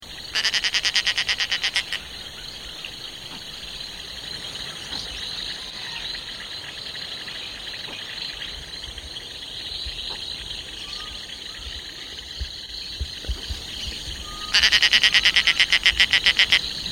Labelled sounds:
Snail Kite (Rostrhamus sociabilis)
- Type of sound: call, (alarm) calls
- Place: Bolivia Near Trinidad, along the road to Santa Cruz, Beni, Bolivia
- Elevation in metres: 125
- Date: 1997-02-20 17:45